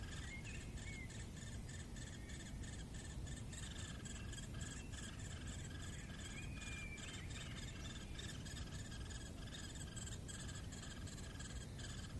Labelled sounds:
Great Spotted Woodpecker (Dendrocopos major)
- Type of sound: begging call
- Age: adult, nestling
- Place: Region Hannover (near Uetze), Niedersachsen, Germany
- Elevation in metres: 70
- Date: 2021-05-21 15:30
- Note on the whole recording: Tascam DR-05X – recording not modified. Adults feed their juveniles